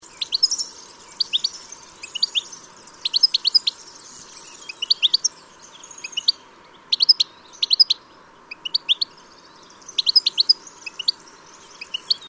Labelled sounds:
European Goldfinch (Carduelis carduelis)
- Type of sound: song
- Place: Torrent La Salut, Collbató, Catalunya, Spain
- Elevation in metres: 330
- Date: 2012-04-21 7:15